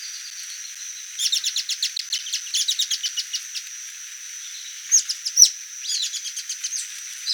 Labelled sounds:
Speckled Mousebird (Colius striatus)
- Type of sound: call, song
- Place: Ngogo Research Camp, Kibale National Park, Kabarole, Western Region, Uganda
- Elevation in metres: 1400
- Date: 2013-03-05 11:00
- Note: Recorded in very windy conditions